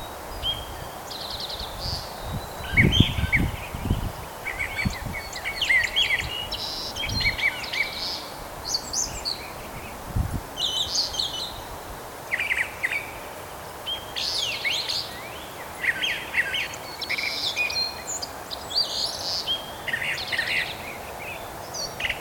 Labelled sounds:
Brown Thrasher (Toxostoma rufum)
- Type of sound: song